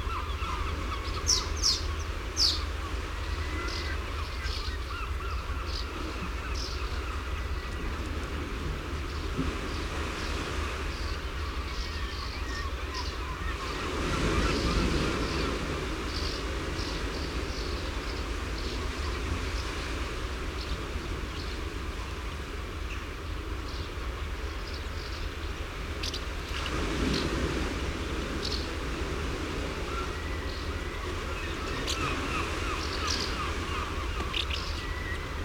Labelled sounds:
Common House Martin (Delichon urbicum)